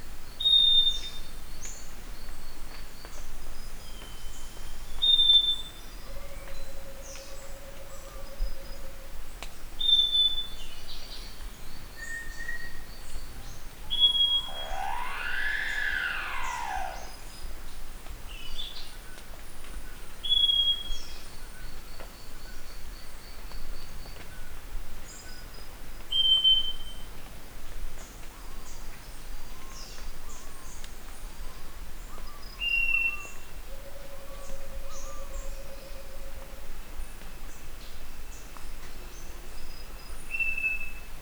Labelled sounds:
Southern Nightingale-Wren (Microcerculus marginatus)
- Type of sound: song